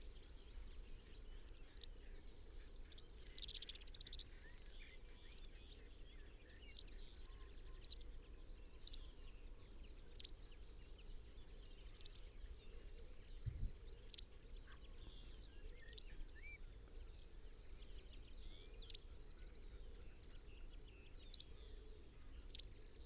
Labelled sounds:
White Wagtail (Motacilla alba)